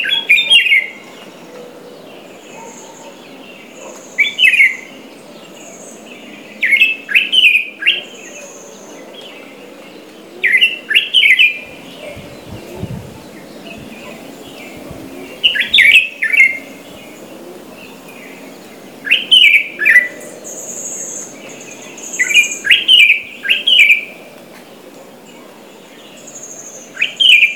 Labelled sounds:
Red-whiskered Bulbul (Pycnonotus jocosus)